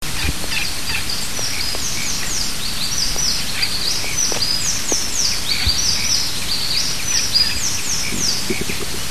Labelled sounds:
Golden-fronted Whitestart (Myioborus ornatus)
- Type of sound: song
- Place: Lepipuerto, Serrania de los Yariguies, Colombia
- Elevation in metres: 2900